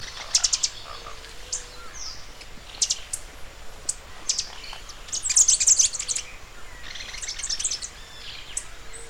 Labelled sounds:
White-eared Conebill (Conirostrum leucogenys)
- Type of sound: song
- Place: Canoabo area, Carabobo, Venezuela
- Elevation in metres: 200
- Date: 1997-03-16 11:00
- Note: ID certainty 100%. (Archiv. tape 56 side B track 5 seq. B)